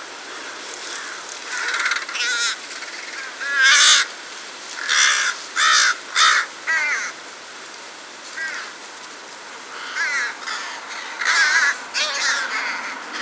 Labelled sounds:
American Crow (Corvus brachyrhynchos)
- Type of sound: call